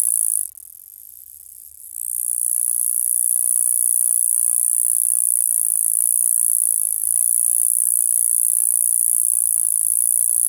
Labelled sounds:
Heath Bushcricket (Gampsocleis glabra)
- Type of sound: calling song